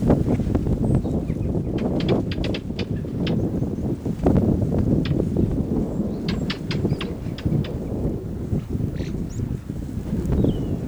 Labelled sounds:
Ring Ouzel (Turdus torquatus)
- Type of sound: call
- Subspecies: torquatus
- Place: St. Abb's Head, Scotland, United Kingdom
- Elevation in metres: 20
- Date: 2023-10-08 12:53
- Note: Calls of a migrant Ring Ouzel